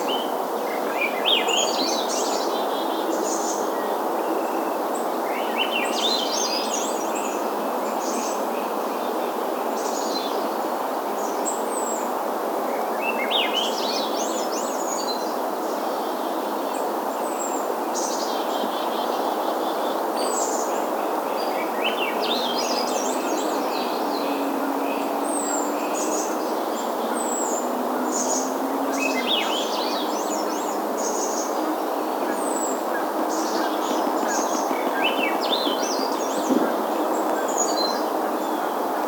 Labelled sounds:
Swainson's Thrush (Catharus ustulatus)